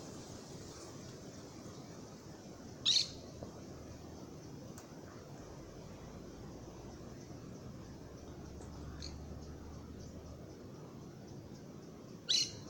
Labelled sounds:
Orange-chinned Parakeet (Brotogeris jugularis)
- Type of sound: call